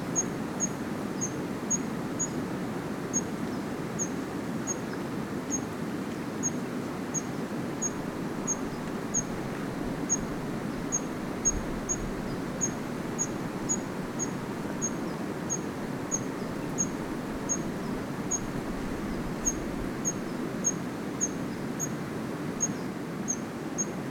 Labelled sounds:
Olive-backed Pipit (Anthus hodgsoni)